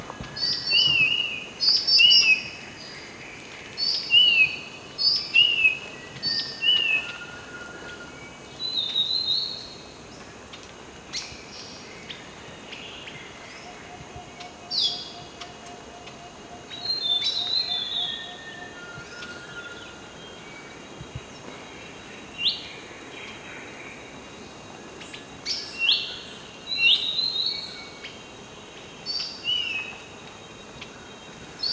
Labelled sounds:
Dusky Tit (Melaniparus funereus)
- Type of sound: call, song
- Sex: female, male
- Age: adult
- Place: Kakamega Forest Reserve, Kenya
- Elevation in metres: 1600
- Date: 2023-06-05 07:00